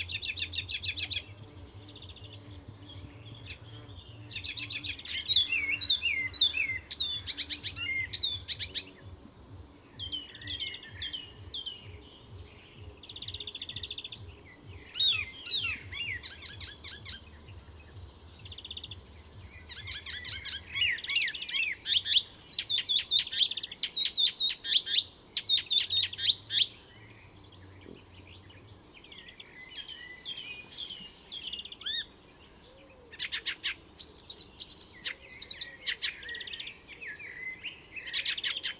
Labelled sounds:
Icterine Warbler (Hippolais icterina)
- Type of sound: song